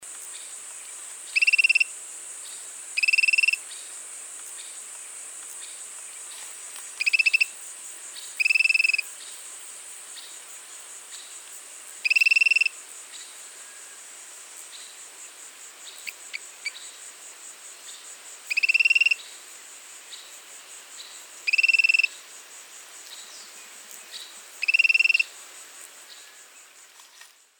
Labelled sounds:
Eared Pygmy Tyrant (Myiornis auricularis)
- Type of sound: call, song
- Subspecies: auricularis
- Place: Parque do Zizo, Sao Paulo state, Brazil
- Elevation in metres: 650
- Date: 2006-11-05 12:02
- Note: Edge of humid forest. Single bird